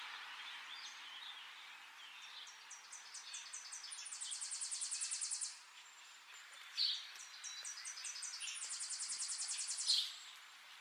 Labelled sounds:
Tennessee Warbler (Leiothlypis peregrina)
- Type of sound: song
- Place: Madison, Dane County, Wisconsin, United States
- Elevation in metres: 260
- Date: 2018-06-09 08:00